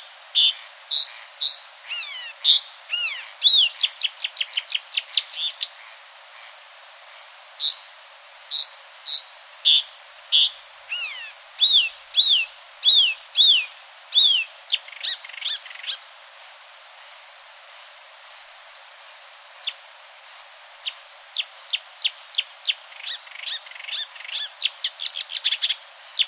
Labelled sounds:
Marsh Warbler (Acrocephalus palustris)